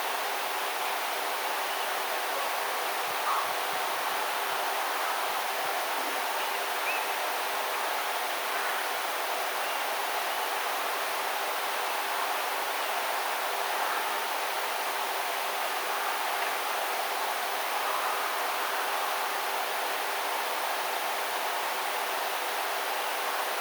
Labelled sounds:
Eurasian Bittern (Botaurus stellaris)
- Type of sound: nocturnal flight call